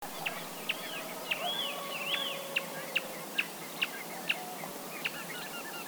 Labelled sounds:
Black-bellied Antwren (Formicivora melanogaster)
- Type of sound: call
- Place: Inhambupe, Bahia, Brazil
- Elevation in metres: 200
- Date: 2014-03-19 06:00
- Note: FCF0790 - Fonoteca Casa da Floresta